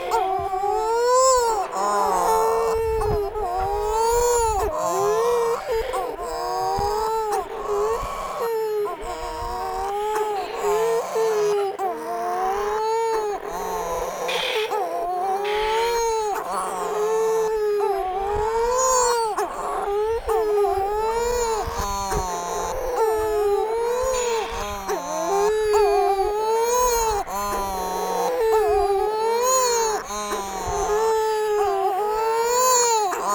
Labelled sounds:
Wedge-tailed Shearwater (Ardenna pacifica)
- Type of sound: begging call, song
- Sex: female, male
- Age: adult
- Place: Lady Eliott Island Airstrip (near Bogie), Gladstone Regional, Queensland, Australia
- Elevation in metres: 0
- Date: 2019-11-25 22:30
- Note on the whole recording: birds in a burrow under the cabin